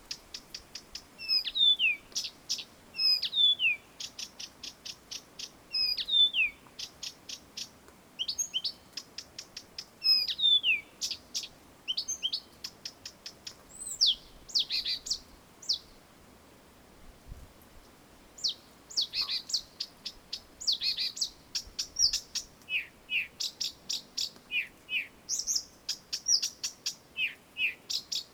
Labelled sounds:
Blyth's Reed Warbler (Acrocephalus dumetorum)
- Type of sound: song